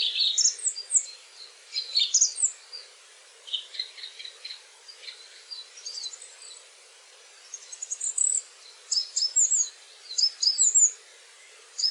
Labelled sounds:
Song Thrush (Turdus philomelos)
- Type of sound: song